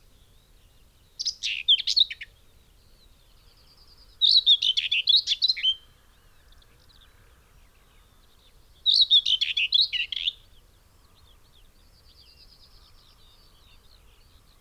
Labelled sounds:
Common Whitethroat (Curruca communis)